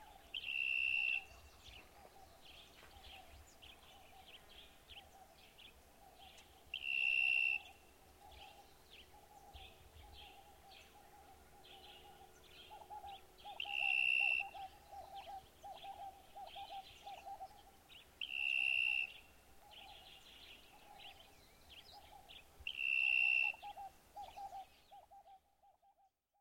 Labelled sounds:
Brubru (Nilaus afer)
- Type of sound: song
- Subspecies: afer
- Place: Parc du W, Tillabéri Region, Niger
- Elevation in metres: 200
- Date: 2018-12-13 08:30
- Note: Singing from the top of a bare tree. I couldn't watch it properly